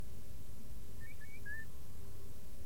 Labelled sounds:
Eurasian Curlew (Numenius arquata)
- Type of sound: flight call, nocturnal flight call
- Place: Great Britain (near Hunmanby), North Yorkshire, England, United Kingdom
- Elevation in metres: 60
- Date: 2020-04-08 23:00